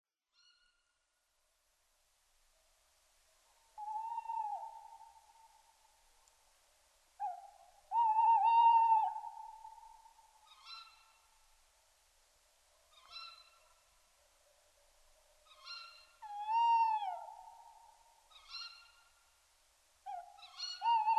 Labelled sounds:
Tawny Owl (Strix aluco)
- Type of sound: alarm call, begging call, flight call, song
- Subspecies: aluco
- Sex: female, male
- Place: Gmina Leoncin (near Leoncin), nowodworski, mazowieckie, Poland
- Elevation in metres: 70
- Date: 2016-04-04 23:40